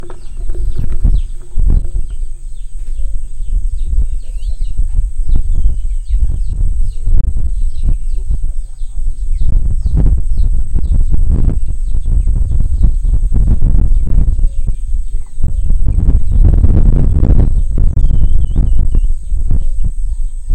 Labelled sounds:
Cinnamon Becard (Pachyramphus cinnamomeus)
- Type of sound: song
- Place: San José de Uré, San José de Uré, Córdoba, Colombia
- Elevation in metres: 80
- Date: 2016-08-16 08:30
- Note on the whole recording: individual was not seen. It was recorded at forest edge within a fragment close to a much more large forested area at Paramillo National Park. Recording distance was 5 meters